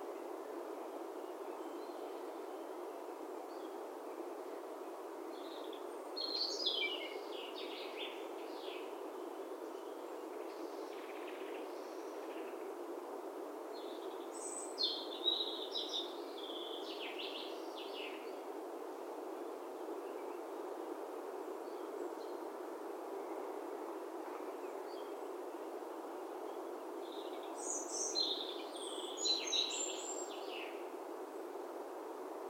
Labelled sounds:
European Robin (Erithacus rubecula)
- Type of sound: song